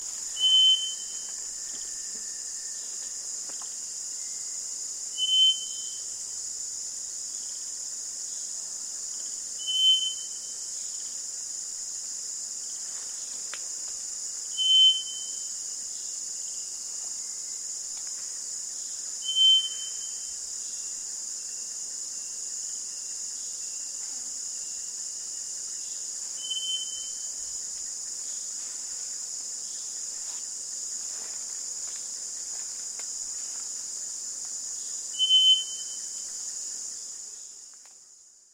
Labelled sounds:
Blackcap Illadopsis (Illadopsis cleaveri)
- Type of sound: call
- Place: Parc National de la Forêt de Taï, Ivory Coast
- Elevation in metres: 130
- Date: 2018-04-15 17:30
- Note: No quiet notes in introduction, which is unusual